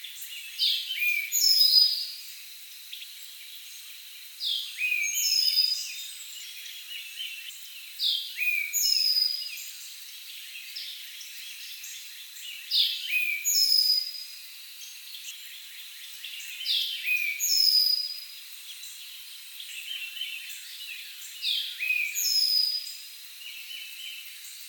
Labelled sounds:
Eastern Towhee (Pipilo erythrophthalmus)
- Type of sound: call
- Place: Hendrix Habitat - Fairview, Williamson County, Tennessee, United States
- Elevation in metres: 260
- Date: 2020-06-15 05:30